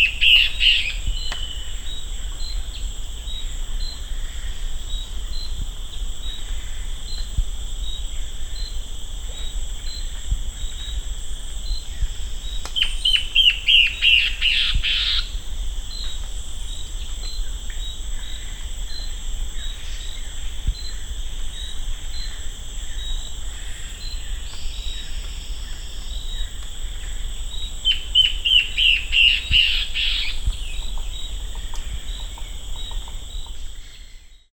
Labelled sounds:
Peruvian Warbling Antbird (Hypocnemis peruviana)
- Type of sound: song